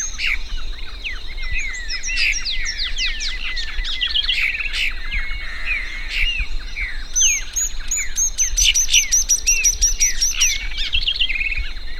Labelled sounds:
House Wren (Troglodytes aedon)
- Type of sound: song